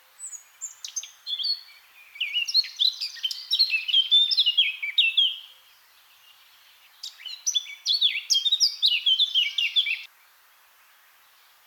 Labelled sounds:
Eurasian Blackcap (Sylvia atricapilla)
- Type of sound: song
- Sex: male
- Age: adult
- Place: Arrondissement de Grenoble (near Jarrie), Isère, Auvergne-Rhône-Alpes, France
- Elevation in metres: 380
- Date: 2022-05-03 08:30